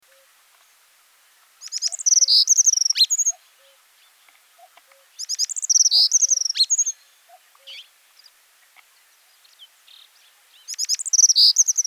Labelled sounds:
Brown Accentor (Prunella fulvescens)
- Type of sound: song
- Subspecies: dahurica
- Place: Baga Bogt, Baruunbayan-Ulaan, Övörkhangai, Mongolia
- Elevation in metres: 2450
- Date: 2017-05-27 06:56